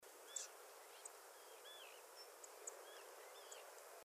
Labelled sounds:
Cirl Bunting (Emberiza cirlus)
- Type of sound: flight call
- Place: Westkapelle, Noordervroon, Netherlands
- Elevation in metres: 0
- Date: 2011-05-04 18:50